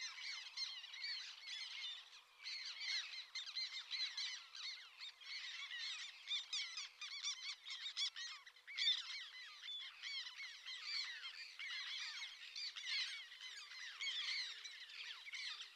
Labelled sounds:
Black Tern (Chlidonias niger)